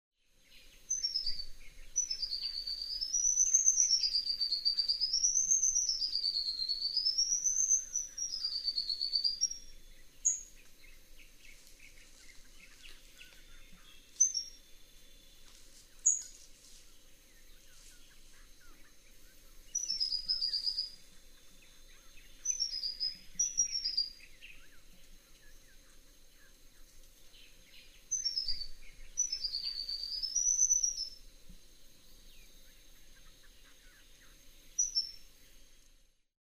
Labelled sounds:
Blue-headed Sunbird (Cyanomitra alinae)
- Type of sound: song
- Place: Ruhija, Bwindi Impenetrable Forest, Kisoro, Western Region, Uganda
- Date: 2022-06-29 10:00